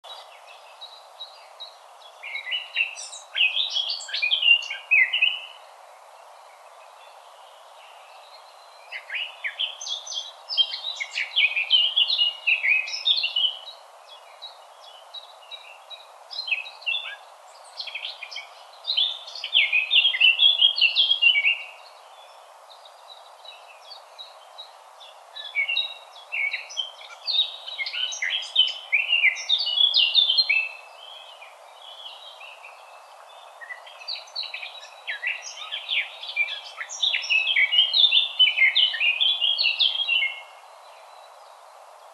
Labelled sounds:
Eurasian Blackcap (Sylvia atricapilla)
- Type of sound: song
- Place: Augsburg, Augsburger Stadtwald, Haunstetter Geräumt -dohei, Germany
- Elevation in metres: 500
- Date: 2016-06-26 10:30
- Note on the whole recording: "3 cuts" -- in mixed forest -- sound was trapped